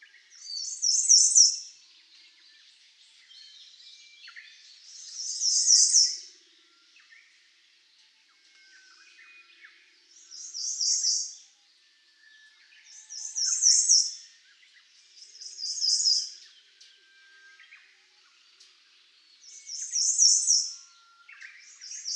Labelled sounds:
Ijima's Leaf Warbler (Phylloscopus ijimae)